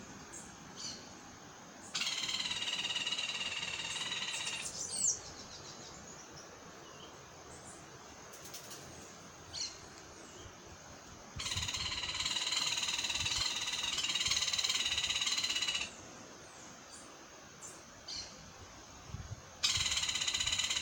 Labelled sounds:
Red-crowned Woodpecker (Melanerpes rubricapillus)
- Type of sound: song
- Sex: male
- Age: adult
- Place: El Valle de Antón, Coclé Province, Panama
- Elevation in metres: 600
- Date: 2022-02-06 13:30
- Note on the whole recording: WInd and creek noise in the background